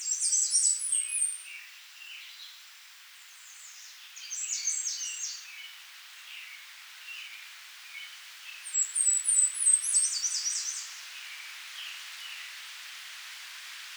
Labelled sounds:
Blackburnian Warbler (Setophaga fusca)
- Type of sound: song